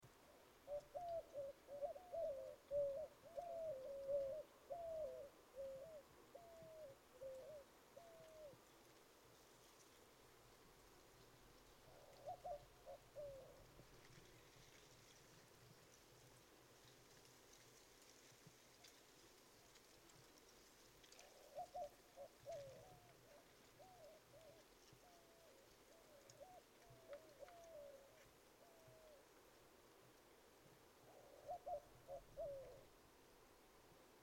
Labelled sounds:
White-winged Dove (Zenaida asiatica)
- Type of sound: song
- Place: Xuchapa, Izúcar de Matamoros, Puebla, Mexico
- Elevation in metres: 1400
- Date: 2021-12-14 15:00